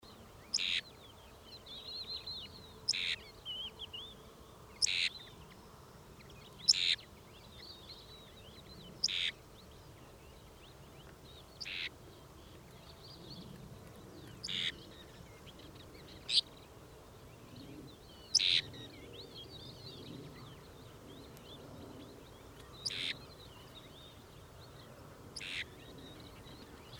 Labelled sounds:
Corn Bunting (Emberiza calandra)
- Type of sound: call
- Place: Segrià (near Aspa), Lleida, Catalunya, Spain
- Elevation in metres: 260
- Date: 2024-04-06 09:30